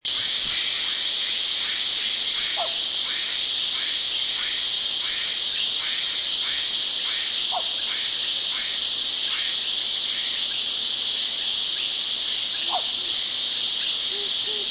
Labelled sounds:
Luzon Hawk-Owl (Ninox philippensis)
- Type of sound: song
- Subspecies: centralis
- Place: Negros; Mt. Canlaon, Philippines
- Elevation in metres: 800
- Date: 2010-05-02
- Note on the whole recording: Previously published on AVoCet as AV10701. Certainty: 100%. ID determined by: not seen. GPS: estimate from Google Earth